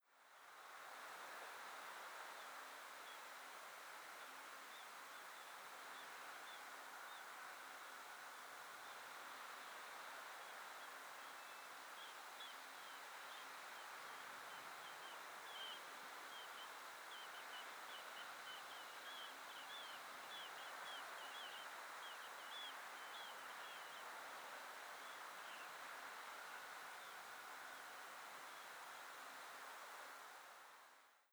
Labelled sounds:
Dunlin (Calidris alpina)
- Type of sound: nocturnal flight call
- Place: Kabeltromlebakken, Grenen, Skagen, Fredrikshavn Kommune, Denmark
- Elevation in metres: 0
- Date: 2020-08-27 02:12